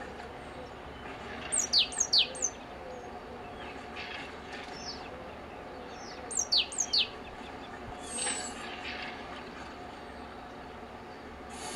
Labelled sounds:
Great Tit (Parus major)
- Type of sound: song